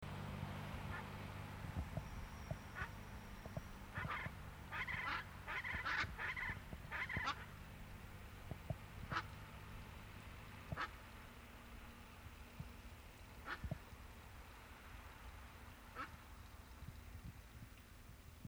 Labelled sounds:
White Eared Pheasant (Crossoptilon crossoptilon)
- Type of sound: song
- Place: Bei Mu-Ping area, Wolong-Balang Shan highway, Sichuan, China
- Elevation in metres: 3458
- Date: 2010-05-03 8:00